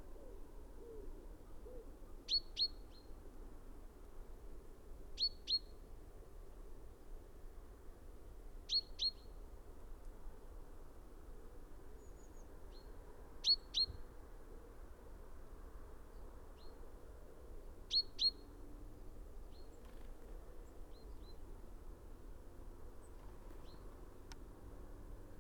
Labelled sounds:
Great Tit (Parus major)
- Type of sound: call